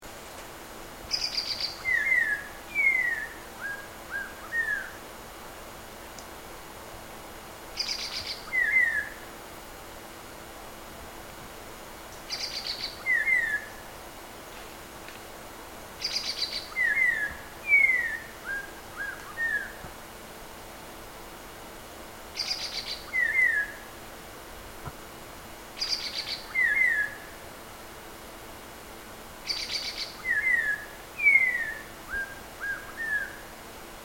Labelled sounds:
Zamboanga Bulbul (Hypsipetes rufigularis)
- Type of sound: call, song
- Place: Mindanao; Zamboanga, Pasonanca Watershed Reserve, Cabonegro, Philippines
- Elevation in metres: 620
- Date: 2009-12-09
- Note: Previously published on AVoCet as AV10934. Certainty: 100%. ID determined by: not specifically indicated; recordist normally sees birds recorded and indicates if any question. GPS: estimate from Google Earth